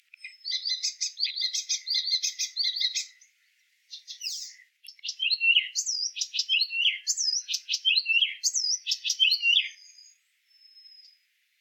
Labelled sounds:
Icterine Warbler (Hippolais icterina)
- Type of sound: song
- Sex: male
- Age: adult
- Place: Neustadt bei Coburg, Oberfranken, Bayern, Germany
- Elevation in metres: 340
- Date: 2022-06-05 09:00